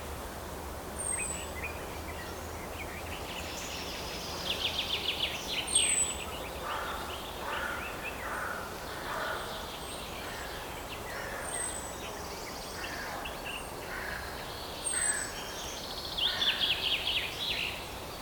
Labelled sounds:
European Robin (Erithacus rubecula)
- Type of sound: alarm call